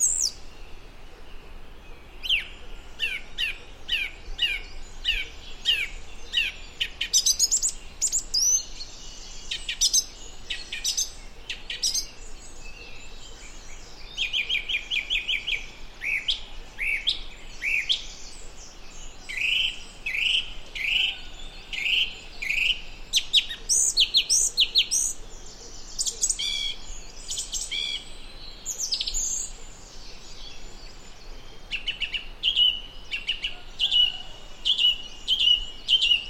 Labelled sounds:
Song Thrush (Turdus philomelos)
- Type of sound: song